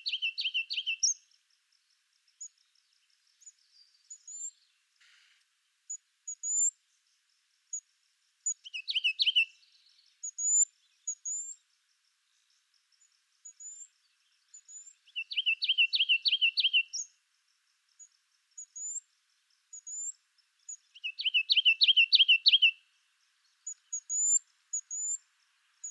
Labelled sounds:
Ruby-crowned Kinglet (Corthylio calendula)
- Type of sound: song